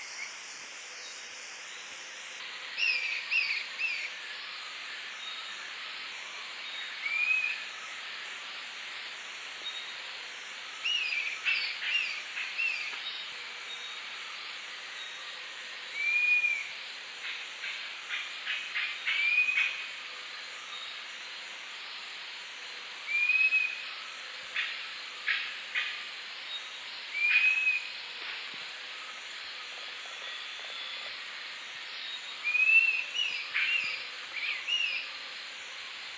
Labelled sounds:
Dusky-capped Flycatcher (Myiarchus tuberculifer)